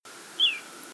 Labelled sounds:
Little Ringed Plover (Charadrius dubius)
- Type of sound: nocturnal flight call
- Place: Tierra de Barros (near Hornachos), Badajoz, Extremadura, Spain
- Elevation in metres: 550
- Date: 2020-04-10 23:30
- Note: High-pass 1000hz Noise-reduction -5db Normalized -12db Sound-trapped